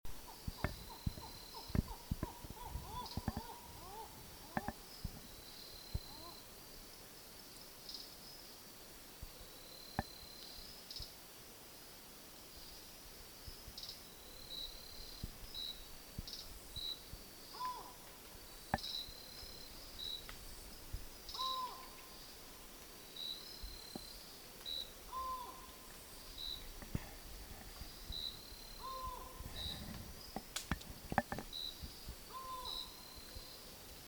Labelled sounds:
Collared Forest Falcon (Micrastur semitorquatus)
- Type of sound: song
- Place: São Miguel Arcanjo, São Paulo, Brazil
- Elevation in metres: 650
- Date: 2014-03-01 05:00